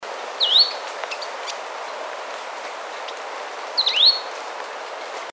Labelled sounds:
Greyish-crowned Leafbird (Chloropsis lazulina)
- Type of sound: call
- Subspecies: melliana
- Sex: female
- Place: Emei Feng, Fujian, China
- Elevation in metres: 950
- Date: 2014-05-12 11:38
- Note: [this subspecies is genetically very distinct, may represent a good species]